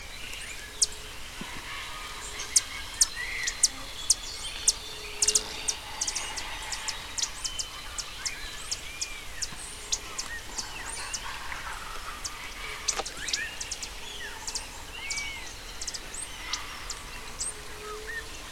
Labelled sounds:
Lucifer Sheartail (Calothorax lucifer)
- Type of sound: call
- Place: El Jacal de San Antonio area, Colima, Mexico
- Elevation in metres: 1000
- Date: 2002-03-27 08:00
- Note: ID certainty 100%. (Archiv. tape 142 side B track 17 seq. A)